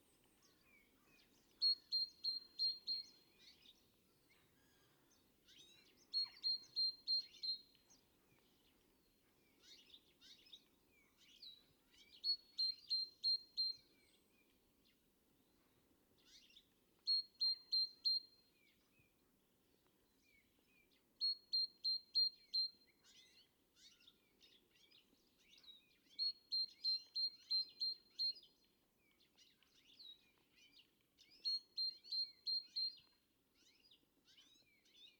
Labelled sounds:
Great Tit (Parus major)
- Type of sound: song